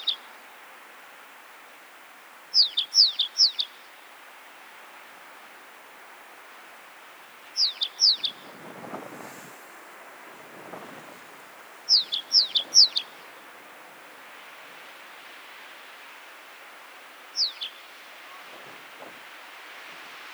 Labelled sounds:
New Zealand Pipit (Anthus novaeseelandiae)
- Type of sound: song